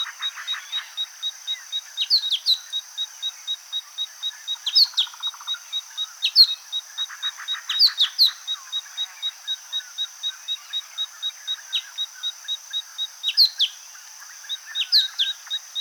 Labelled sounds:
Scarlet-chested Sunbird (Chalcomitra senegalensis)
- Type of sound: song
- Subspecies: lamperti
- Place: Ngogo Research Camp, Kibale National Park, Kabarole, Western Region, Uganda
- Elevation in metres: 1400
- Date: 2013-03-08 07:45